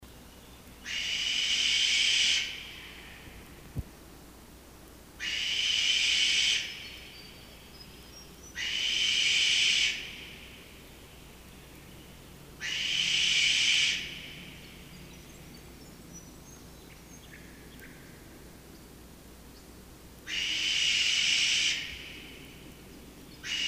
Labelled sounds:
Greater Sooty Owl (Tyto tenebricosa)
- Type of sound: call
- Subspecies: tenebricosa
- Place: Jenolan Caves, NSW, Australia
- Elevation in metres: 850
- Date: 1993-12-01